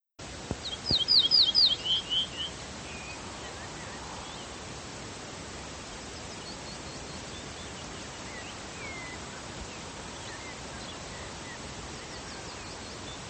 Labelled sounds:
Ortolan Bunting (Emberiza hortulana)
- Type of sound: song
- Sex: male
- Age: adult
- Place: Fagersta Municipality, Västmanlands län, Sweden
- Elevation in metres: 130
- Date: 2020-05-18 06:00